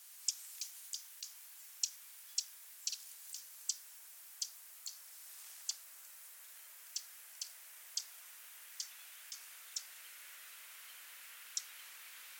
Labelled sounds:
Dusky Warbler (Phylloscopus fuscatus)
- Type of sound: call
- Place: Calolziocorte, Provincia di Lecco, Lombardia, Italy
- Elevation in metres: 200
- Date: 2020-12-22 13:44